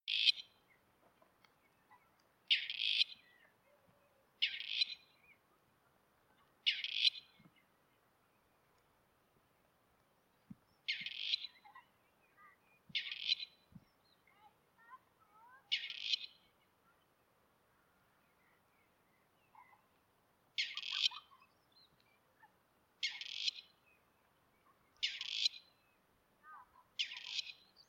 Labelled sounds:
Grey Partridge (Perdix perdix)
- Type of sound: song
- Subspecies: perdix
- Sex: male
- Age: adult
- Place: Neugraben-Fischbek, Hamburg, Germany
- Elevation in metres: 0
- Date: 2018-10-30 14:00
- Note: Observed close to housing estate just next to a nature reserve, where the last population of Grey Partridges in Hamburg persists